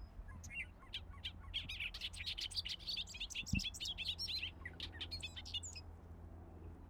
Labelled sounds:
Bobolink (Dolichonyx oryzivorus)
- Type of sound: song
- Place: Lee Metcalf NWR, Ravalli County, Montana, United States
- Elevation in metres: 1000
- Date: 2021-05-15